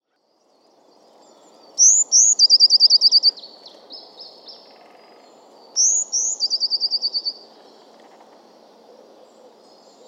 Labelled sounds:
Eurasian Blue Tit (Cyanistes caeruleus)
- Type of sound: song
- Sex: male
- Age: adult
- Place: Xinzo, Brión, A Coruña, Galicia, Spain
- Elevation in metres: 100
- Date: 2024-03-25 09:30
- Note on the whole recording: SNR 52 (ISO/ITU)